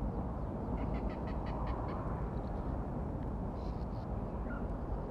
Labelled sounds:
Little Bittern (Ixobrychus minutus)
- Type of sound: call
- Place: Mykolaiv, Mykolaivs'kyi district, Lviv Oblast, Ukraine
- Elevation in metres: 280
- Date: 2023-06-13 16:00